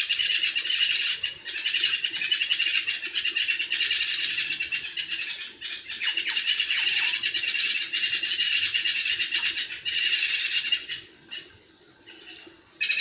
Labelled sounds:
Black-chested Jay (Cyanocorax affinis)